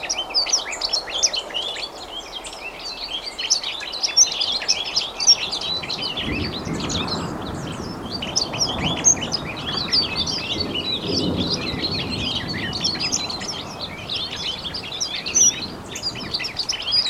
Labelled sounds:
Rustic Bunting (Emberiza rustica)
- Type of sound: song